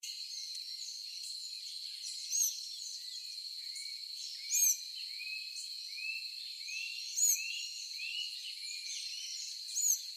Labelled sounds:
Sayaca Tanager (Thraupis sayaca)
- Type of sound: call
- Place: Reserva Ecológica de Guapi Açu (REGUA), RJ, Brazil
- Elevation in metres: 30
- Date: 2015-08-26 06:30